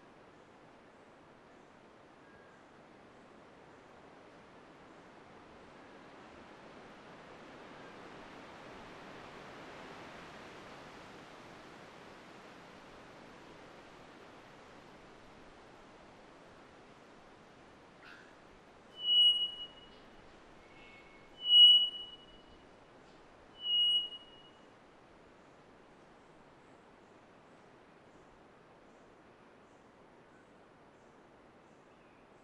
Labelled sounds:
Three-wattled Bellbird (Procnias tricarunculatus)
- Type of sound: song